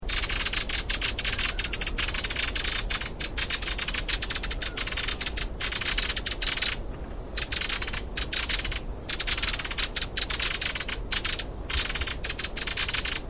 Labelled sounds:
Grey-breasted Wood Wren (Henicorhina leucophrys)
- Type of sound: alarm call
- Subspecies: boliviana
- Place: Miguelito, Cochabamba, Bolivia
- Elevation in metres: 1400
- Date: 1992-09-09